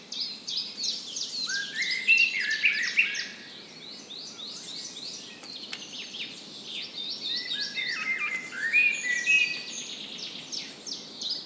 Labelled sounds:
Common Blackbird (Turdus merula)
- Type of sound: song